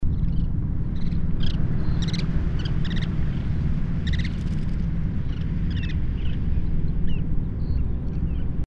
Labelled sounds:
Lesser Sand Plover (Charadrius mongolus)
- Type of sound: flight call
- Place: Yangkou, Rudong, China
- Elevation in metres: 0
- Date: 2015-05-08 09:00